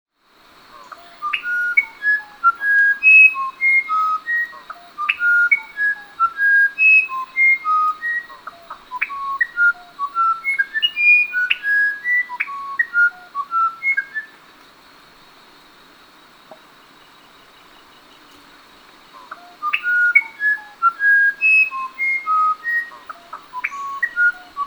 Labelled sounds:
Musician Wren (Cyphorhinus arada)
- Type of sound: Song
- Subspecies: salvini
- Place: Wildsumaco, 5km NW Guagua Sumaco, Napo, Ecuador
- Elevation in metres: 1450
- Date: 2011-01-26 8:30
- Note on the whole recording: Undergrowth of primary forest. Response to own voice